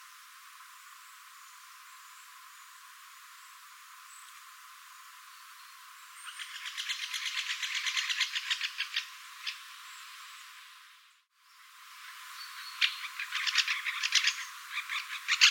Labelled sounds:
Great Spotted Woodpecker (Dendrocopos major)